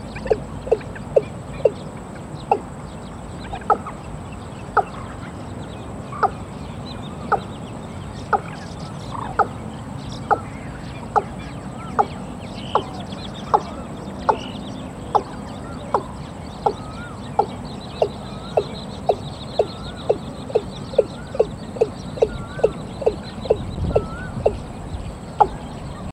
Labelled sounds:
Watercock (Gallicrex cinerea)
- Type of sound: song